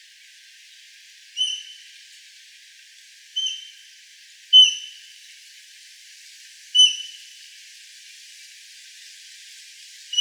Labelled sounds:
Black-and-white Hawk-Eagle (Spizaetus melanoleucus)
- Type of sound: song